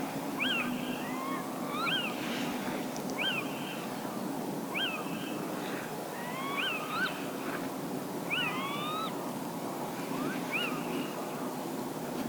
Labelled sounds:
Little Owl (Athene noctua)
- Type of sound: alarm call
- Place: Zwevegem, West-Vlaanderen, Vlaams Gewest, Belgium
- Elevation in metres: 20
- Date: 2015-04-02 22:30